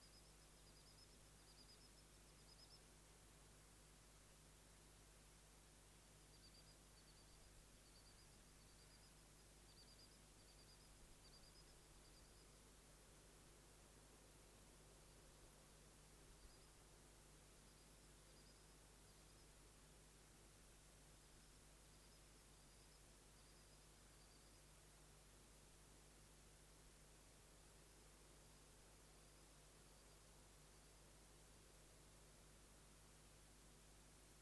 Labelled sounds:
Common Sandpiper (Actitis hypoleucos)
- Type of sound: call